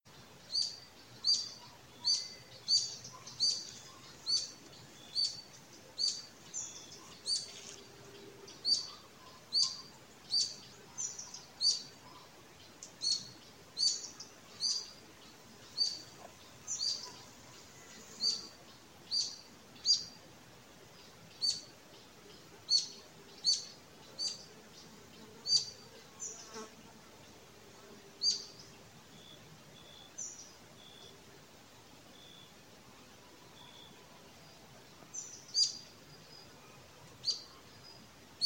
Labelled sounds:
Collared Flycatcher (Ficedula albicollis)
- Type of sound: alarm call
- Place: Jaruge, Općina Sikirevci, Brodsko-posavska županija, Croatia
- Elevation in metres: 80
- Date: 2021-08-14 19:00
- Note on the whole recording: riparian forest; migration